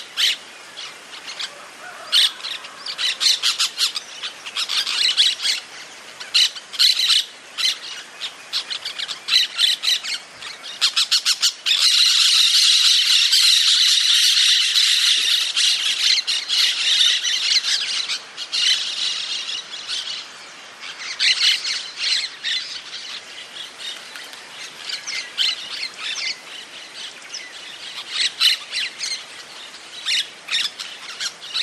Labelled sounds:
Grey-cheeked Parakeet (Brotogeris pyrrhoptera)